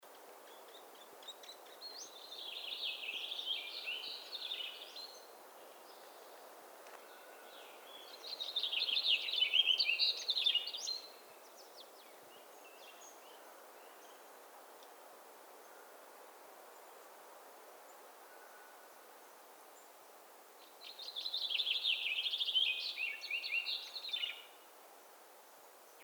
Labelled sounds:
Cassin's Finch (Haemorhous cassinii)
- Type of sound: song
- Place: La Corona Arriba, Sierra San Pedro Martir, Baja California, Mexico
- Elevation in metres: 2400
- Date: 2006-05-10 16:15
- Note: female-plumaged bird, presumably a one-year-old male; 1st cut of this individual; this is minor, but I have three times tried to change this cut to 2500m elevation, and it has reverted to 2400